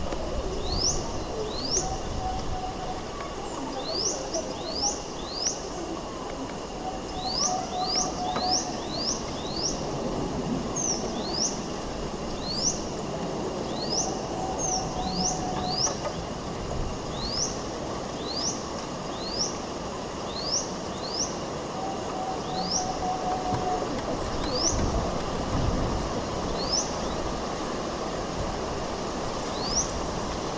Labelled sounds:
Little Green Sunbird (Anthreptes seimundi)
- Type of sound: call